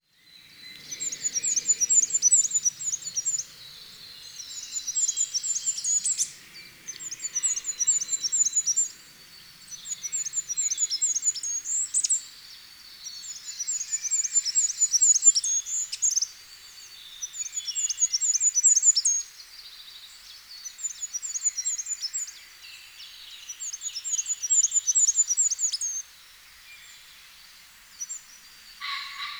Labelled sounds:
Goldcrest (Regulus regulus)
- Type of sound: song
- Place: Northaw, Herts, United Kingdom
- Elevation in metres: 120
- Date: 2024-03-18 08:52